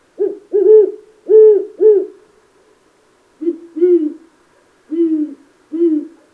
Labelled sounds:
Great Horned Owl (Bubo virginianus)
- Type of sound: song
- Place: Hereford, Cochise County, Arizona, United States
- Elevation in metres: 1500
- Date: 2020-01-17 03:00
- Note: Pair call and response in recording. 4+ individuals calling in the area